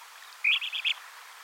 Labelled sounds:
Kentish Plover (Charadrius alexandrinus)
- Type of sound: song
- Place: Arrondissement de Narbonne (near Gruissan), Aude, Occitanie, France
- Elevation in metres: 0
- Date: 2021-08-01 22:00
- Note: another example: XC666731